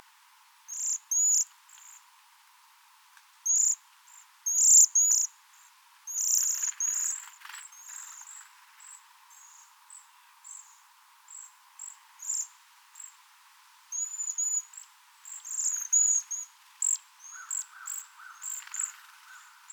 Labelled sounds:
Cedar Waxwing (Bombycilla cedrorum)
- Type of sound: call
- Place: Devil's Lake State Park, Wisconsin, United States
- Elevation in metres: 434
- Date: 2010-11-27 08:00